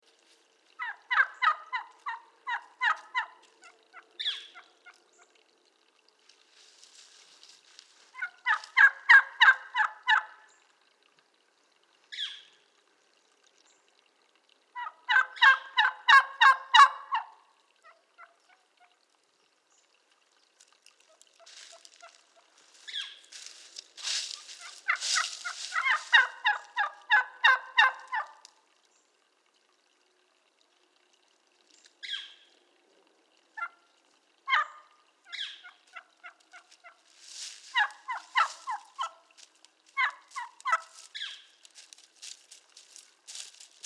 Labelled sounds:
Wild Turkey (Meleagris gallopavo)
- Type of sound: call
- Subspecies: mexicana
- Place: San Bernardino National Wildlife Refuge, Cochise County, Arizona, United States
- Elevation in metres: 1100
- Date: 2022-12-26 08:08